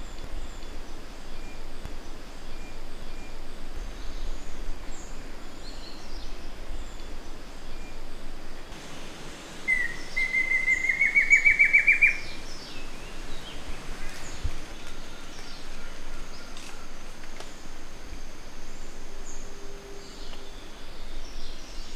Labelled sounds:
Mayan Antthrush (Formicarius moniliger)
- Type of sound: song